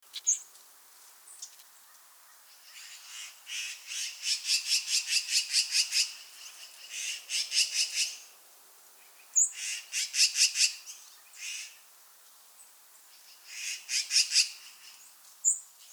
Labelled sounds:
Chipping Sparrow (Spizella passerina)
- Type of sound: flight call
- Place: Hayden, Routt County, Colorado, United States
- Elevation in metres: 2000
- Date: 2018-09-02 07:35
- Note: Black-billed Magpies are of course audible in this recording, but note also the three loud Chipping Sparrow flight calls